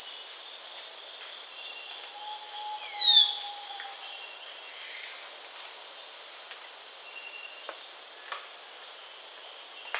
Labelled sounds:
Wire-tailed Manakin (Pipra filicauda)
- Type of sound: song
- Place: Sani Lodge, Sucumbíos, Ecuador
- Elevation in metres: 240
- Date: 2019-05-21 16:30